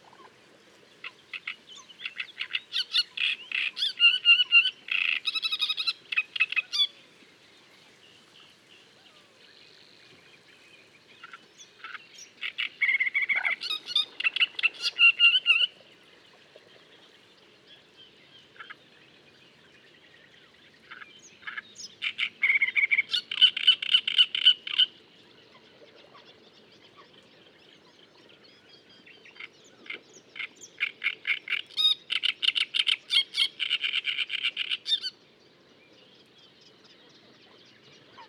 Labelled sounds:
Great Reed Warbler (Acrocephalus arundinaceus)
- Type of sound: song